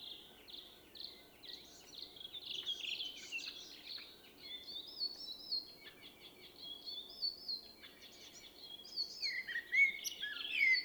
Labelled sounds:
Common Blackbird (Turdus merula)
- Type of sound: song